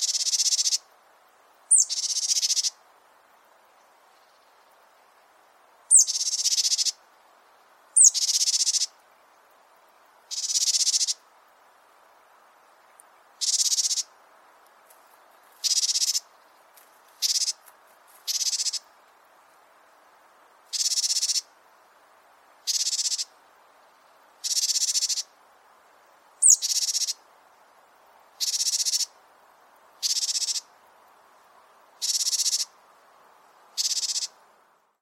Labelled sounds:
Japanese Tit (Parus minor)
- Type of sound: Scold